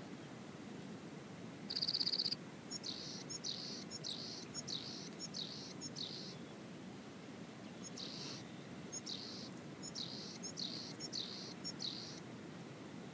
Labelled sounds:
Rock Wren (Salpinctes obsoletus)
- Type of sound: song